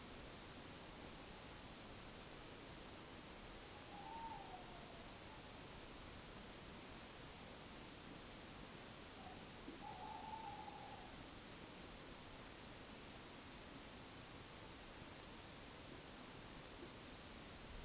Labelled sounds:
Tawny Owl (Strix aluco)
- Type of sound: call, song
- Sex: male
- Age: adult
- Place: Göstling an der Ybbs (near Ybbssteinbach), Scheibbs, Niederösterreich, Austria
- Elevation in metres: 1200
- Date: 2021-05-29 04:00
- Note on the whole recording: managed mixed forest, automatic whole night recordings, high-pass filtered